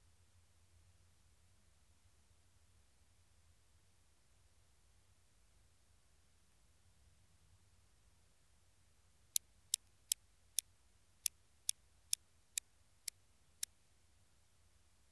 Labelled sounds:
Large Marsh Grasshopper (Stethophyma grossum)
- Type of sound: calling song